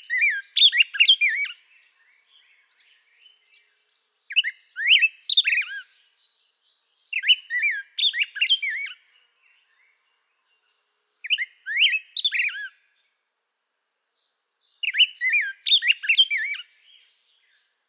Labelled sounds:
Yellow Grosbeak (Pheucticus chrysopeplus)